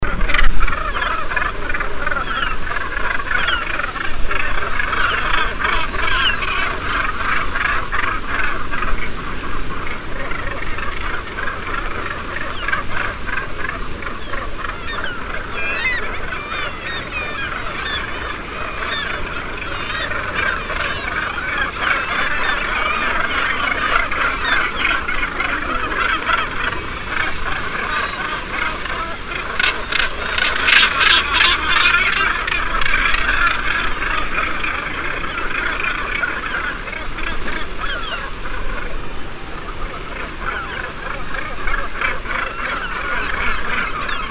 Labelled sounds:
Northern Gannet (Morus bassanus)
- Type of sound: call, flight call
- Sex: female, male
- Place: Bempton, East Riding of Yorkshire, England, United Kingdom
- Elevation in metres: 40
- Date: 2009-04-09 11:46
- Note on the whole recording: Gannet colony soundscape ... parabolic